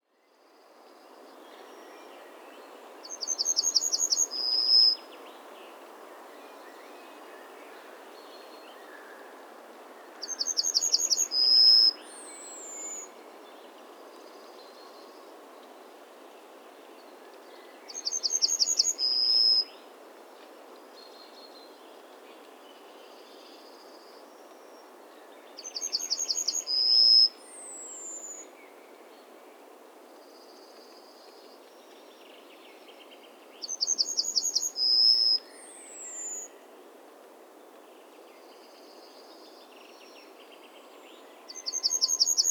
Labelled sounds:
Yellowhammer (Emberiza citrinella)
- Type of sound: song
- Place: Gmina Wyry (near Wyry), mikołowski, śląskie, Poland
- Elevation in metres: 260
- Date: 2021-04-27 19:40
- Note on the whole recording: Coniferous forest, high pass filter 250 Hz 48 dB, ME 66, Tascam DR-100 MK III